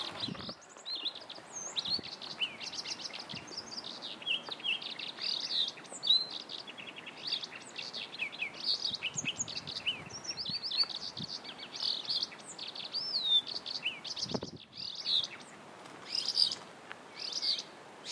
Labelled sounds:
Brimstone Canary (Crithagra sulphurata)
- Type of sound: song
- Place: Port Alfred, Western District, Eastern Cape, South Africa
- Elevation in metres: 80
- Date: 2017-06-25 10:30
- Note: Bird seen singing from the top of a large bush in a deep valley in mid winter